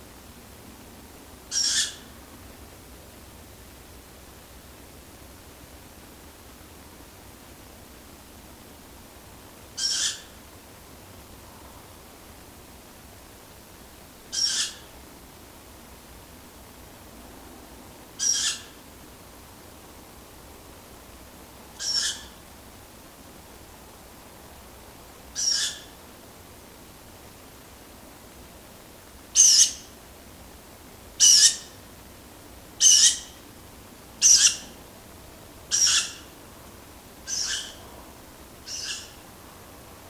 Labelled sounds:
Tawny Owl (Strix aluco)
- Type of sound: begging call